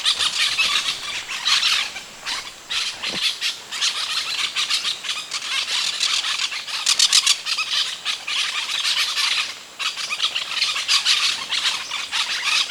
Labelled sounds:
Brown-throated Parakeet (Eupsittula pertinax)
- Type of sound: song